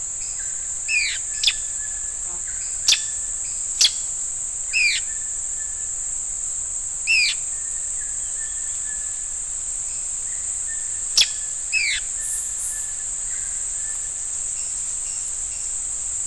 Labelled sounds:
Black-chinned Antbird (Hypocnemoides melanopogon)
- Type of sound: call